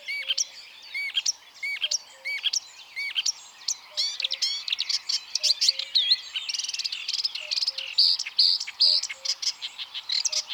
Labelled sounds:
Marsh Warbler (Acrocephalus palustris)